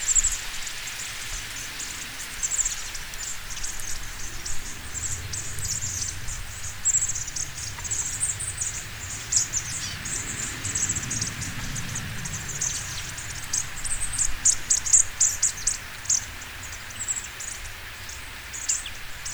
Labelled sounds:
American Bushtit (Psaltriparus minimus)
- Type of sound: call